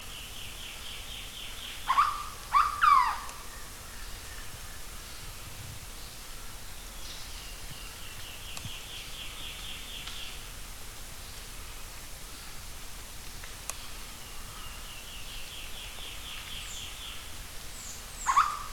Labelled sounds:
Hooded Berryeater (Carpornis cucullata)
- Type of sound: song
- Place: Intervales National Park, Sao Paulo, Brazil
- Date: 2004-08-06 09:45
- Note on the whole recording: ID certainty 100%. (Archiv. tape 332 side A track 14 seq. A)